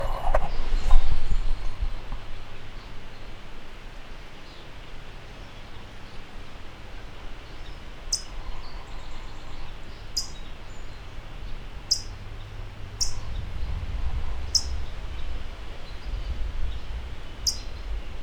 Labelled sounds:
Prothonotary Warbler (Protonotaria citrea)
- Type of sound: song
- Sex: male
- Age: adult
- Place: Ray Township (near Ray), Macomb County, Michigan, United States
- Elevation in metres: 190
- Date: 2020-06-13 10:55
- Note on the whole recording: Male singing in a flooded area of dead trees bordered by decidious woods. My presence caused him to use alarm notes until he settled down and began singing, moving from tree to tree around me